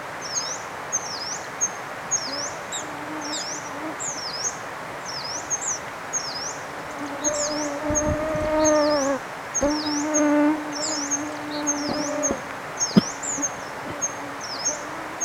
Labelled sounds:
Olive-backed Pipit (Anthus hodgsoni)
- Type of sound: alarm call